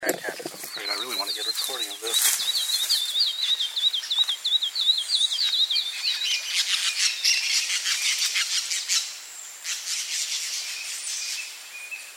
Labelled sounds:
Tropical Gnatcatcher (Polioptila plumbea)
- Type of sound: song
- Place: Itacoatiara, State of Amazonas, Brazil
- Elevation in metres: 10
- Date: 2015-09-17 14:00
- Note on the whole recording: Song duet in response to playback from a pair (same as in XC293842 , with male doing most of the singing) perched about 5m up in Cecropia-dominated second growth edge by field